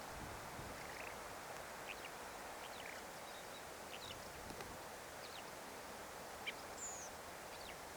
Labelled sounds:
Eurasian Skylark (Alauda arvensis)
- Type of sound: flight call
- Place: Armorique Natural Regional Park (near Ouessant), Finistère, Bretagne, France
- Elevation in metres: 30
- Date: 2021-11-11 08:00